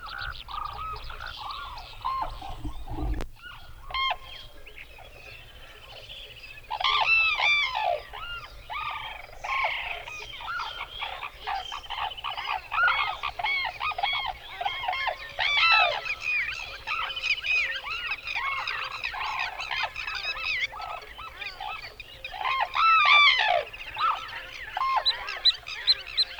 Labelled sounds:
Sarus Crane (Antigone antigone)
- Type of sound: call
- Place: Bharatpur, Rajasthan, India
- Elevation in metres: 180